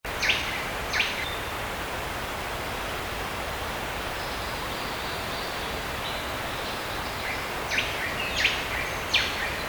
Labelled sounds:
Common Square-tailed Drongo (Dicrurus ludwigii)
- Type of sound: call
- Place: Ndundulu, Udzungwa Mts, Iringa Region, Tanzania
- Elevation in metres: 1520
- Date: 1991-07-29 07:10
- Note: The drongo is a feeding party leader in the area - here it is leading the party with its call